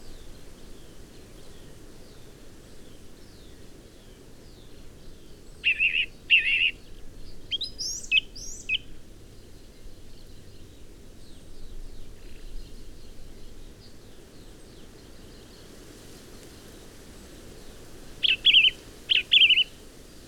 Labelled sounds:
Song Thrush (Turdus philomelos)
- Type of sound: song
- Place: Ryedale District (near West Lutton), North Yorkshire, England, United Kingdom
- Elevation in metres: 110
- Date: 2018-06-17 06:50